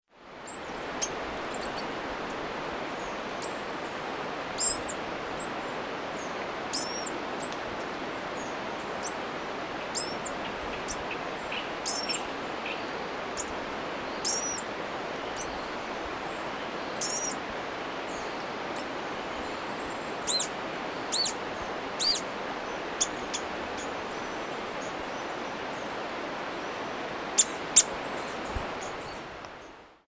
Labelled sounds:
Rufous-breasted Flycatcher (Leptopogon rufipectus)
- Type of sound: begging call
- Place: Napo: Bermejo side road ca. 8 km S of Baeza, Ecuador
- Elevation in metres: 1950
- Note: Moore et al. 2013: Bird Sounds of Ecuador DVD Juvenile